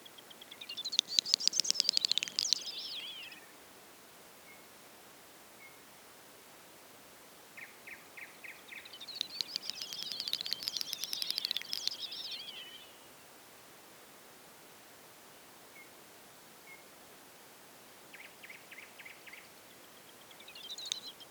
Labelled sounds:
Great Snipe (Gallinago media)
- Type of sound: song